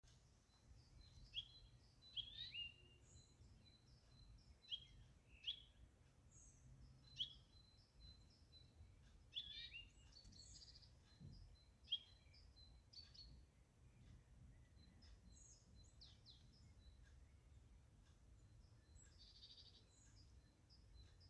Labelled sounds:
Great Tit (Parus major)
- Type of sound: aberrant
- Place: Garden, Poland
- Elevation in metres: 128
- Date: 2023-03-22 17:00